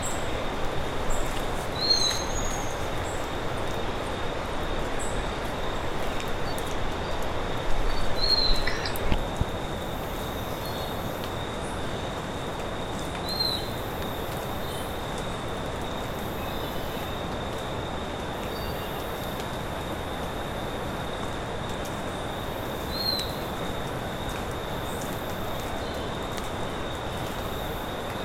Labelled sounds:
Hooded Antpitta (Grallaricula cucullata)
- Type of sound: song
- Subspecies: cucullata
- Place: SFF Otun-Quimbaya, Risaralda, Colombia
- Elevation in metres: 1900
- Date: 2018-03-30 06:51